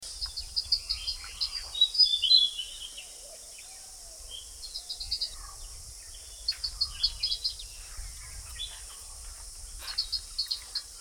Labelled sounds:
Tickell's Blue Flycatcher (Cyornis tickelliae)
- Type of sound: call
- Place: Ganjem, North Goa, Goa, India
- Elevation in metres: 30
- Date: 2016-04-24 09:00